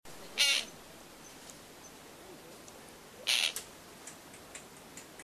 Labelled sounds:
Seychelles Bulbul (Hypsipetes crassirostris)
- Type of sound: juvenile calling
- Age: juvenile
- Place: Morne Seychelles National Park, Mahe, Seychelles
- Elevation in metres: 700
- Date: 2012-04-20
- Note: Juvenile calling and soliciting for food from adults